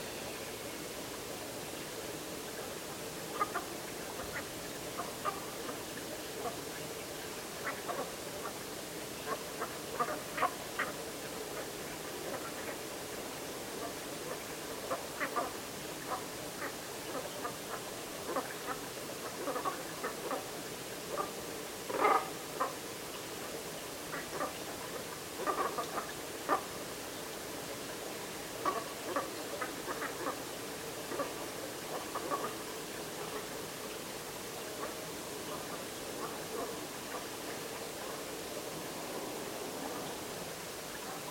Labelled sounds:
Brant Goose (Branta bernicla)